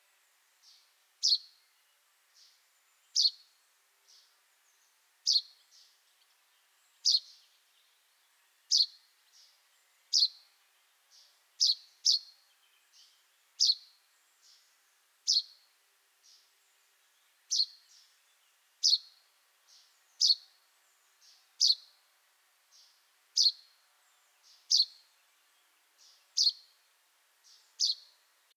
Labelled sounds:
Common Chaffinch (Fringilla coelebs)
- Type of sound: begging call